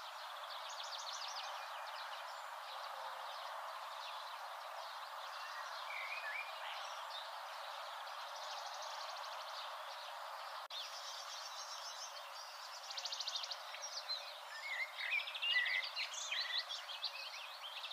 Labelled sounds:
Western Bonelli's Warbler (Phylloscopus bonelli)